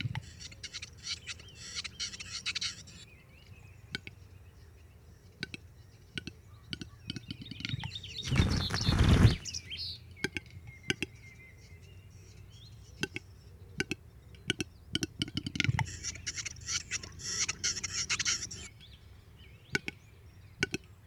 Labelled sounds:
Western Capercaillie (Tetrao urogallus)
- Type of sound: song